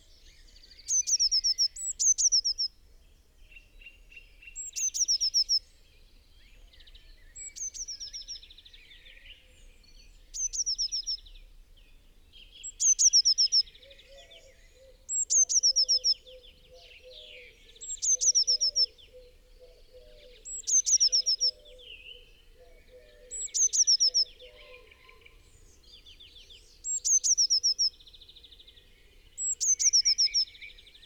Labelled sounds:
Eurasian Blue Tit (Cyanistes caeruleus)
- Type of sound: song
- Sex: male
- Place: Ryedale District (near Helperthorpe), North Yorkshire, England, United Kingdom
- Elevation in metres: 80
- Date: 2014-04-28 05:17